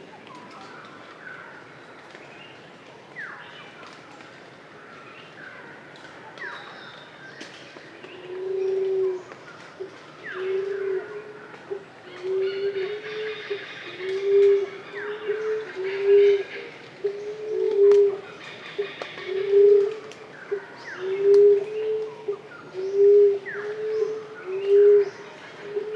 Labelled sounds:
Common Emerald Dove (Chalcophaps indica)
- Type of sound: song